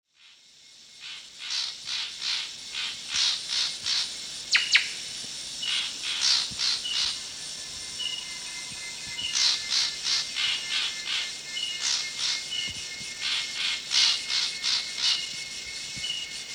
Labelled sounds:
Maroon-breasted Philentoma (Philentoma velata)
- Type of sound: call
- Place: Danum Valley, Sabah, Borneo, Malaysia
- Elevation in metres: 240
- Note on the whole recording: scolding